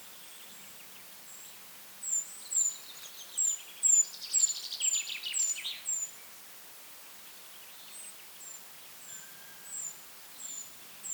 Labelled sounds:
Eurasian Treecreeper (Certhia familiaris)
- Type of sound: alarm call, call, song
- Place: Grande-Rivière Château, Jura, Bourgogne-Franche-Comté, France
- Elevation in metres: 900
- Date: 2021-03-25 06:30